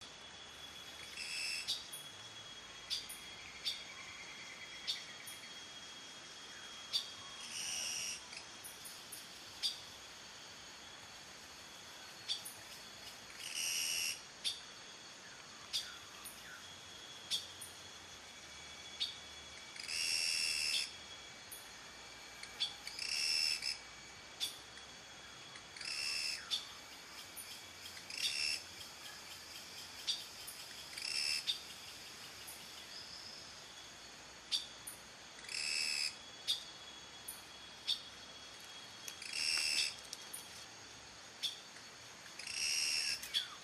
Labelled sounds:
Snethlage's Tody-Tyrant (Hemitriccus minor)
- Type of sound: song
- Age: adult
- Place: Tapete verde - Parauapebas, Pará, Brazil
- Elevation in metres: 170
- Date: 2023-09-08 10:46
- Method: in the hand